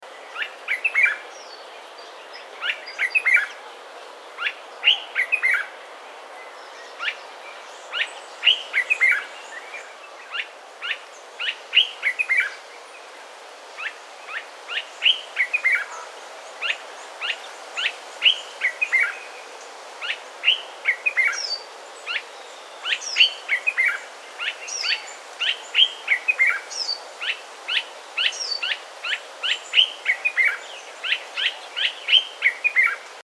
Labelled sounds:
Dark-capped Bulbul (Pycnonotus tricolor)
- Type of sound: song
- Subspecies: layardi
- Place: Lilongwe, Central Region, Area 3, Malawi
- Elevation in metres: 1100
- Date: 2015-11-25 08:04